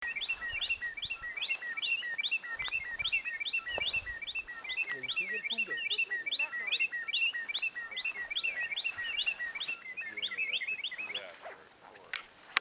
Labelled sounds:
Rufous Wren (Cinnycerthia unirufa)
- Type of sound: song
- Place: Guasca, Cundinamarca, PNN Chingaza, Sector Piedras Gordas, Colombia
- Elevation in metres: 3100
- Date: 2016-03-08 08:30